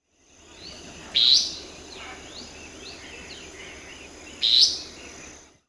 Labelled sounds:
Paperbark Flycatcher (Myiagra nana)
- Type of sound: call
- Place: Kakadu National Park (near Kakadu), Northern Territory, Australia
- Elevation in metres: 10
- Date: 2013-11-06 07:30
- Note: Rasping call